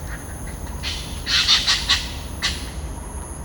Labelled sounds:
Oriental Dollarbird (Eurystomus orientalis)
- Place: Mount Faber Park, Singapore
- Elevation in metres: 100
- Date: 2020-11-07 17:00
- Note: Two dollar birds chasing each other